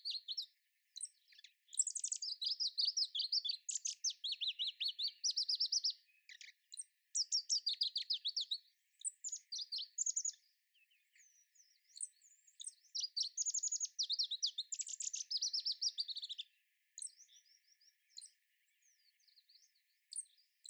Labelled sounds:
Pallas's Leaf Warbler (Phylloscopus proregulus)
- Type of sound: song